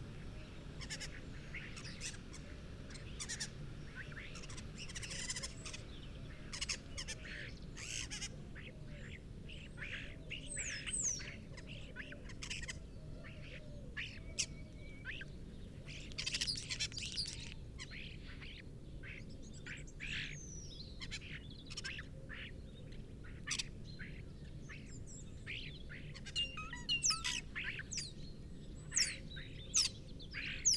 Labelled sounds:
Common Starling (Sturnus vulgaris)